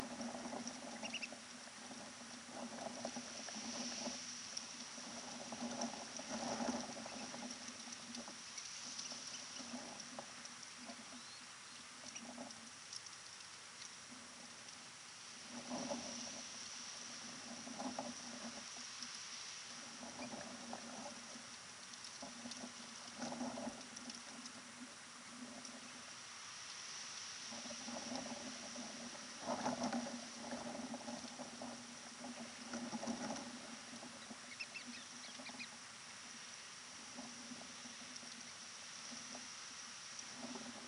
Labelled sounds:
Eurasian Oystercatcher (Haematopus ostralegus)
- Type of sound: call, nocturnal flight call
- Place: Île-de-Sein, Finistère, Bretagne, France
- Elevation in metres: 0
- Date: 2021-09-22 01:00